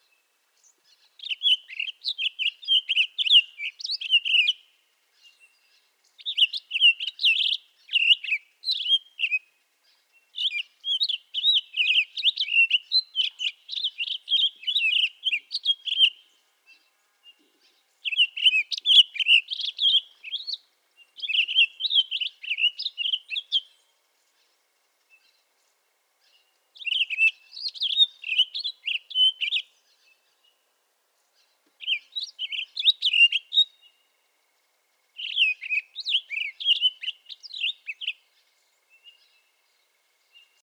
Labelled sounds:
Townsend's Solitaire (Myadestes townsendi)